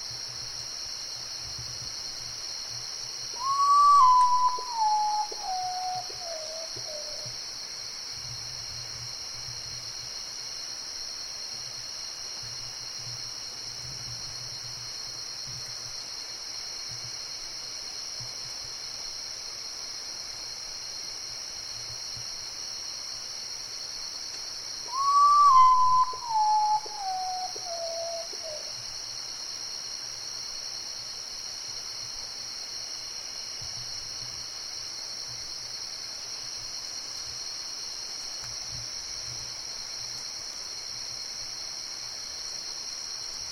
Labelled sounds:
Common Potoo (Nyctibius griseus)
- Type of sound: song